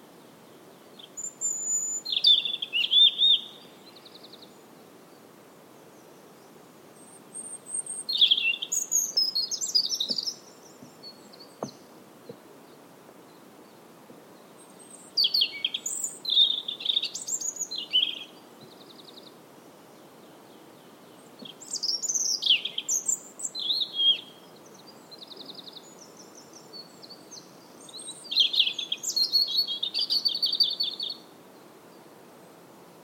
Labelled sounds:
European Robin (Erithacus rubecula)
- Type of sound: song